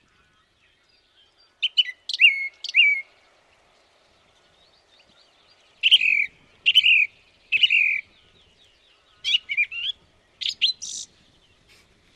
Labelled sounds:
Song Thrush (Turdus philomelos)
- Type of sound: song